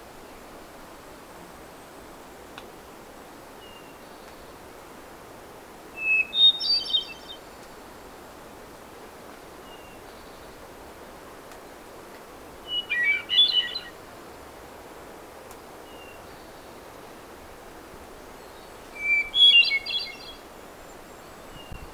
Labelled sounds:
Hermit Thrush (Catharus guttatus)
- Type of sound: song